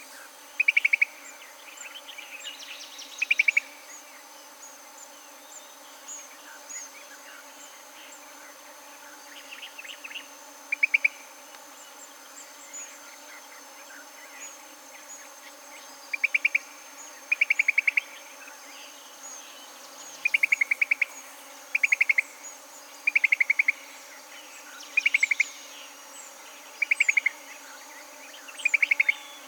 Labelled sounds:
Western Tinkerbird (Pogoniulus coryphaea)
- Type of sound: song
- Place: Bufumbira (near Kisoro), Kisoro, Western Region, Uganda
- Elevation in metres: 2700
- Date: 2018-07-13 00:00